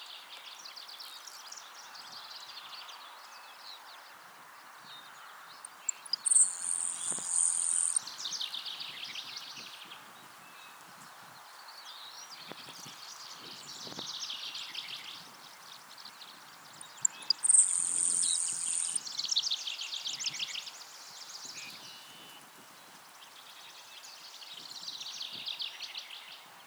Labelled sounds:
Grasshopper Sparrow (Ammodramus savannarum)
- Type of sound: song